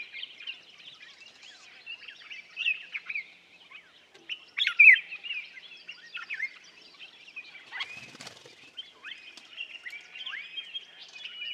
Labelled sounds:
Dark-capped Bulbul (Pycnonotus tricolor)
- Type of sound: song